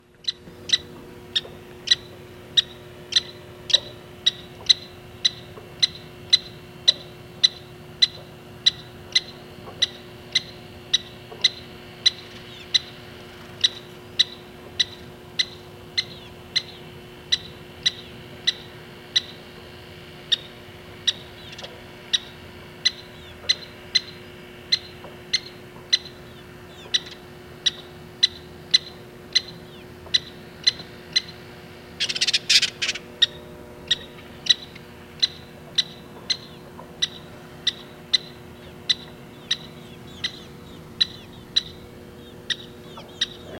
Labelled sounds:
Western Kingbird (Tyrannus verticalis)
- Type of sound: call
- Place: Ethridge, Toole County, Montana, United States
- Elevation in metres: 1100
- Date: 2017-07-04 17:17